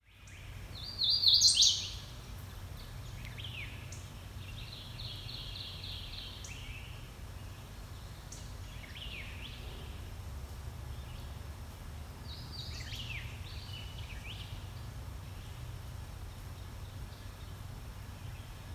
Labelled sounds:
Hooded Warbler (Setophaga citrina)
- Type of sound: song
- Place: Mary Ann Brown Preserve, West Feliciana Parish, Louisiana, United States
- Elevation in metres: 60
- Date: 2018-04-28 13:00